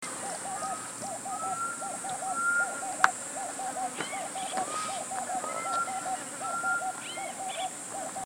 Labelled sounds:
Black Cuckoo (Cuculus clamosus)
- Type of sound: song
- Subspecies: clamosus
- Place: Mole National Park, Ghana
- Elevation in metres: 460
- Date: 2013-03-04 18:30